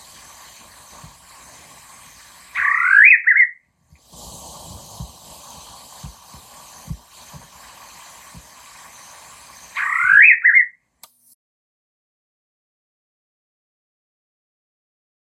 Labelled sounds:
Malayan Laughingthrush (Trochalopteron peninsulae)
- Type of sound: song